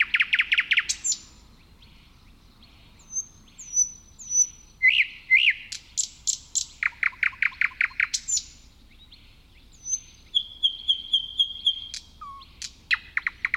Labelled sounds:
Thrush Nightingale (Luscinia luscinia)
- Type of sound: song